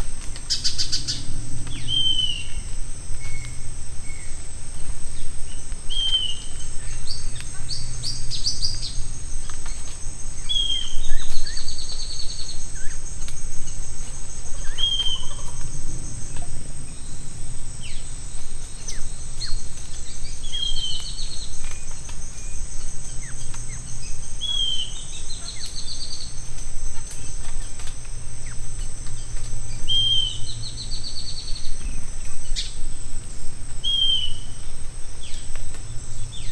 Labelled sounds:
Tawny-faced Gnatwren (Microbates cinereiventris)